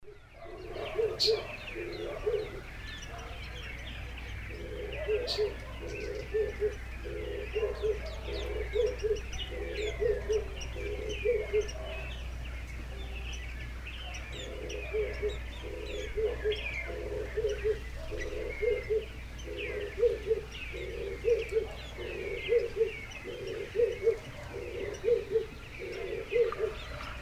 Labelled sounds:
Red-eyed Dove (Streptopelia semitorquata)
- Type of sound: breeding song
- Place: 5km south of Graaff Reinet, Eastern Cape, South Africa
- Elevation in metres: 800
- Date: 2014-05-20 14:00